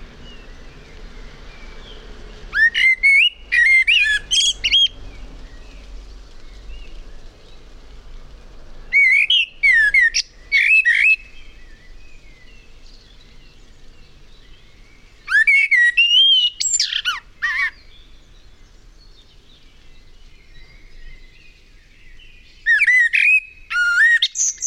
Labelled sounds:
Common Blackbird (Turdus merula)
- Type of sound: song